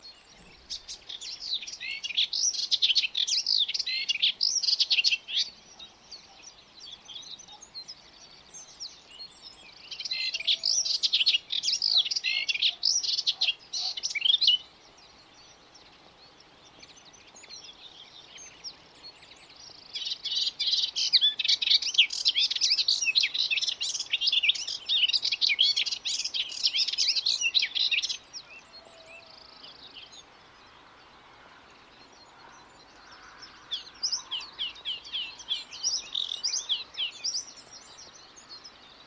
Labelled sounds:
Melodious Warbler (Hippolais polyglotta)
- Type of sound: song
- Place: Vouneuil-sous-Biard, Vienne, Nouvelle-Aquitaine, France
- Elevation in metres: 130
- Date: 2017-04-29 08:00
- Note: Heath area with some trees